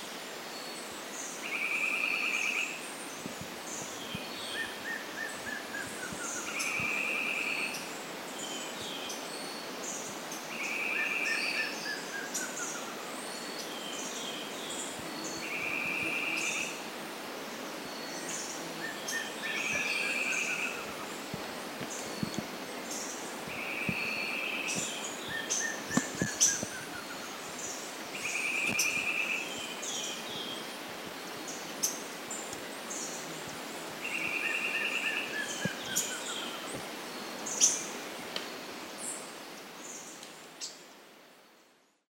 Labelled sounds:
White-crowned Tapaculo (Scytalopus atratus)
- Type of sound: song